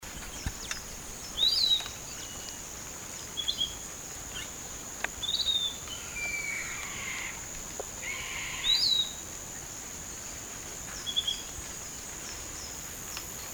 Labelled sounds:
Piratic Flycatcher (Legatus leucophaius)
- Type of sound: song
- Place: Colombia Puerto Lopez, Meta, Colombia
- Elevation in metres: 170
- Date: 2013-03-05 06:00